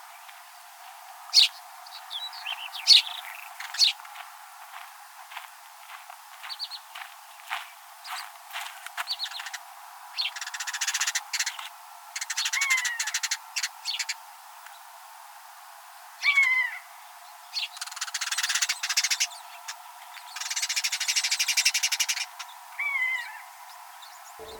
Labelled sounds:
Eurasian Tree Sparrow (Passer montanus)
- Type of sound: call